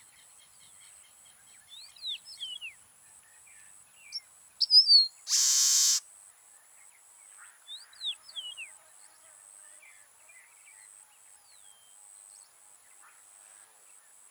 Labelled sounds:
Red-breasted Blackbird (Leistes militaris)
- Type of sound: song